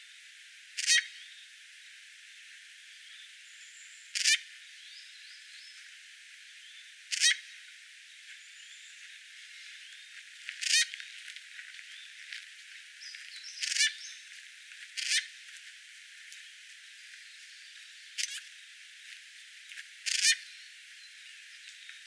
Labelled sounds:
Crested Drongo (Dicrurus forficatus)
- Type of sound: call
- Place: Moramanga, Toamasina, Madagascar
- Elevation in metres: 950
- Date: 2015-11-13 06:30